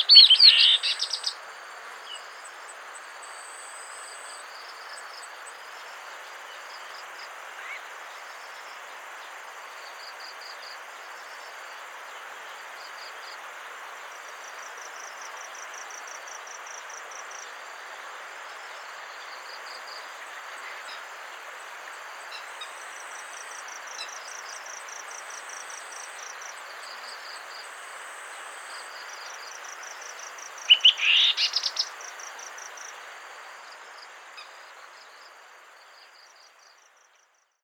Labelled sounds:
Chestnut-capped Babbler (Timalia pileata)
- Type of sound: song